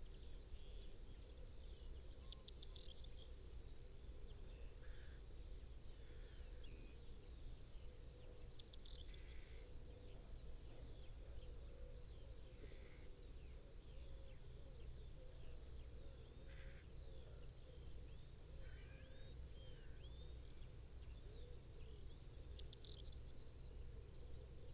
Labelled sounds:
Corn Bunting (Emberiza calandra)